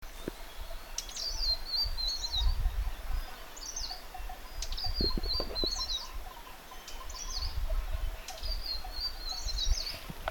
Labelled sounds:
Verditer Flycatcher (Eumyias thalassinus)
- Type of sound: call
- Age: adult
- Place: Namhsan, Kyaukme, Shan, Myanmar
- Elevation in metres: 1700
- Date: 2023-05-26 10:30